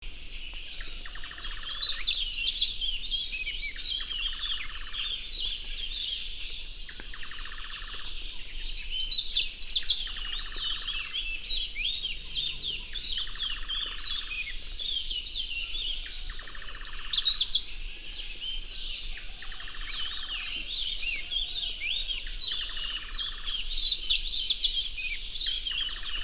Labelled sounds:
Souimanga Sunbird (Cinnyris sovimanga)
- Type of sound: song
- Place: Moramanga, Toamasina, Madagascar
- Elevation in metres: 950
- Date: 2010-11-22 06:30